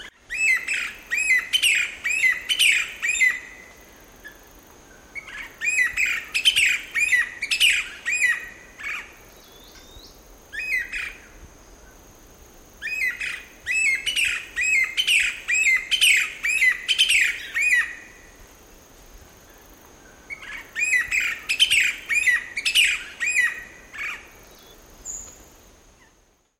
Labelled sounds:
Black Nunbird (Monasa atra)
- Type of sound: song
- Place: Rio Grande forest reserve, Bolívar, Venezuela
- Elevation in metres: 160
- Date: 2015-02-05 07:00
- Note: Recorded at Harpy Eagle nest!